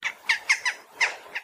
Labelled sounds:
Western Jackdaw (Coloeus monedula)
- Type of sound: call
- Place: Wyhlen, Baden-Württemberg, Germany
- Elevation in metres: 350
- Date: 2010-10-05